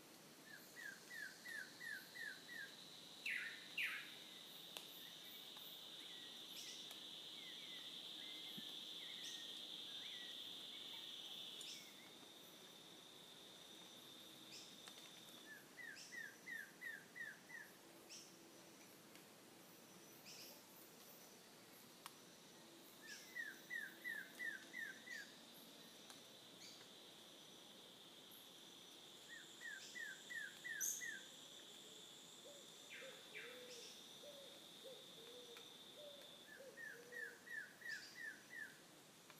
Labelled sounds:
White-bearded Antshrike (Biatas nigropectus)
- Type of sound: song